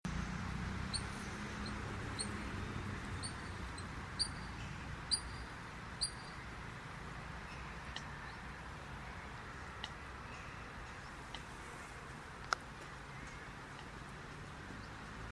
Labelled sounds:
Eurasian Coot (Fulica atra)
- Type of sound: call
- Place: Genneper Parken, Eindhoven, Noord-Brabant, Netherlands
- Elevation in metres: 20
- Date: 2018-09-15 11:05